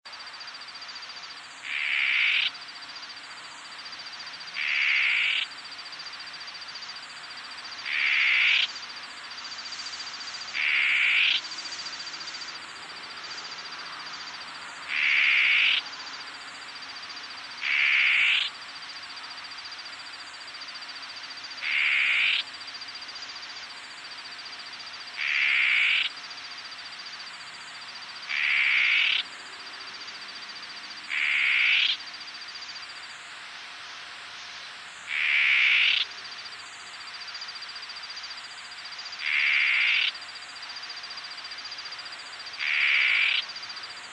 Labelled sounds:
Rufous-capped Antshrike (Thamnophilus ruficapillus)
- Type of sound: alarm call
- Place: Cimento Rio Branco, Rio Branco do Sul, Paraná, Brazil
- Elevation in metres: 1020
- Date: 1995-02-21 6:50
- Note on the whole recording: DCB 065-18, female plumage